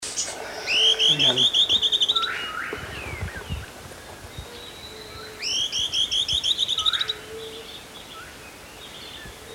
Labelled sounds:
Slaty Becard (Pachyramphus spodiurus)
- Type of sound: song
- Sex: male
- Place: Loja: 'Reserva Jorupe' ca. 4 km E Macará, Ecuador
- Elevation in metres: 800
- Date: 2005-03-01 11:15